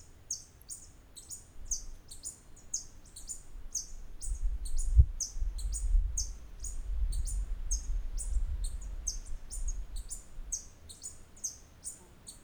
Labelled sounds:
Lesser Violetear (Colibri cyanotus)
- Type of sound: song